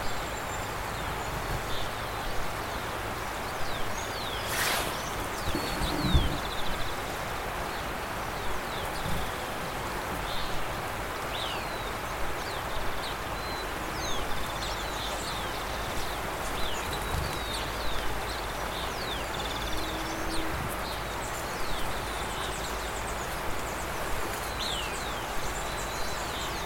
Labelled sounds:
Mountain Elaenia (Elaenia frantzii)
- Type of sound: song